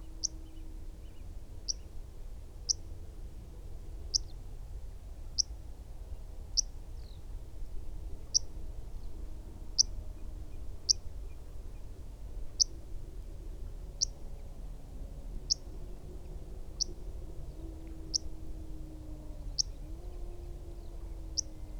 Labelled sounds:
Corn Bunting (Emberiza calandra)